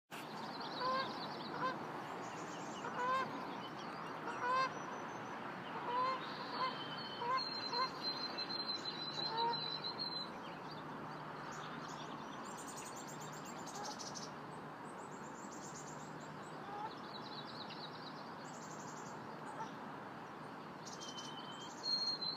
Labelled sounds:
White-throated Sparrow (Zonotrichia albicollis)
- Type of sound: song
- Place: Vancouver, Greater Vancouver, British Columbia, Canada
- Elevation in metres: 0
- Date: 2015-04-25 07:30